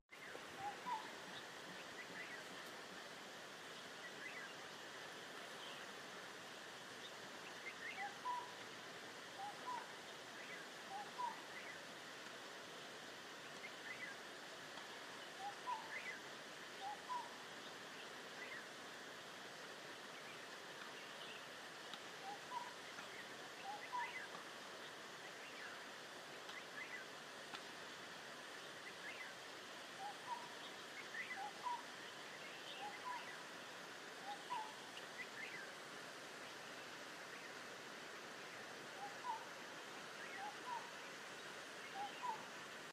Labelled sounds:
Lineated Barbet (Psilopogon lineatus)
- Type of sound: song
- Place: Kyaukme, Shan, Myanmar
- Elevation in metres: 500
- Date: 2016-03-27 16:00